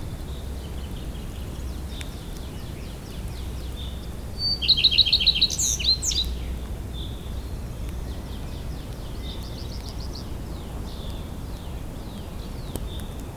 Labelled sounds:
Common Redstart (Phoenicurus phoenicurus)
- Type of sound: song